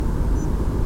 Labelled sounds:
European Robin (Erithacus rubecula)
- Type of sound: nocturnal flight call
- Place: Pinneberg (near Elmshorn), Schleswig-Holstein, Germany
- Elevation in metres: 10
- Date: 2019-09-14 01:00